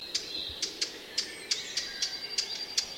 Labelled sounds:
Eurasian Blackcap (Sylvia atricapilla)
- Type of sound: call
- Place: Winterswijk, Winterswijk, Gelderland, Netherlands
- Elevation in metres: 40
- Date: 2017-04-16 07:00